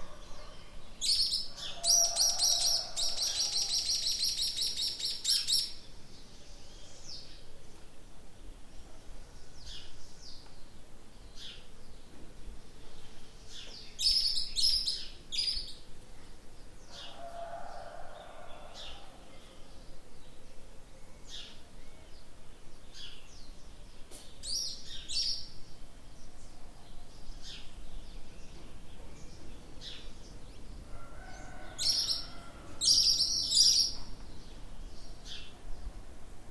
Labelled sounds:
Social Flycatcher (Myiozetetes similis)